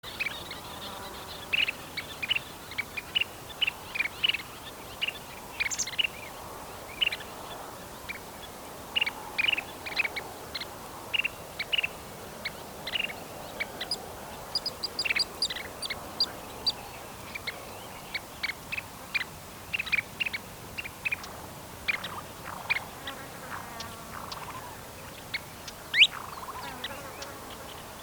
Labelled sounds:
Kentish Plover (Charadrius alexandrinus)
- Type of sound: call
- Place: Karaulbazar District, Bukhara Province, Uzbekistan
- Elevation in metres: 220
- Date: 2014-05-08 06:30